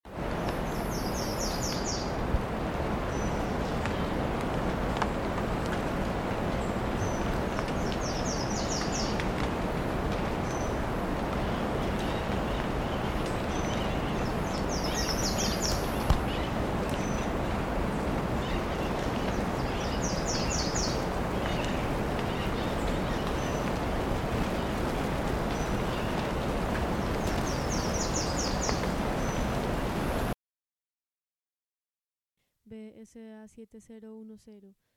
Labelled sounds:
Slate-throated Whitestart (Myioborus miniatus)
- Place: PNN Cueva de los Guácharos, Colombia
- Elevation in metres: 1810
- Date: 2000-01-11